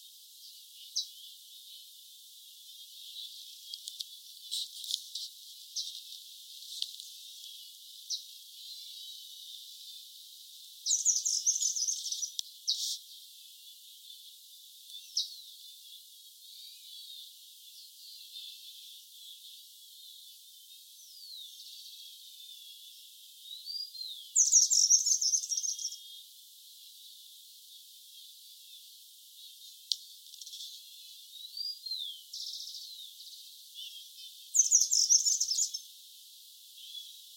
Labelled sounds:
Rusty Flowerpiercer (Diglossa sittoides)
- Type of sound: call